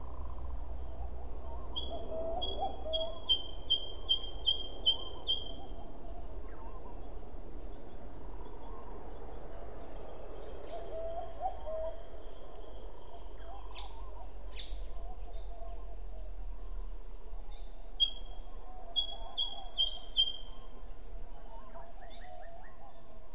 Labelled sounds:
White-throated Honeyeater (Melithreptus albogularis)
- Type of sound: call
- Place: Mardugal, Kakadu, West Arnhem Shire, Northern Territory, Australia
- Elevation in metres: 20
- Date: 2018-05-09 6:50
- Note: Bouts at 0:018, notes at 0:13 and hash notes at 0:18 Maybe Brown Honeyeater notes at end, also possibly Artamus notes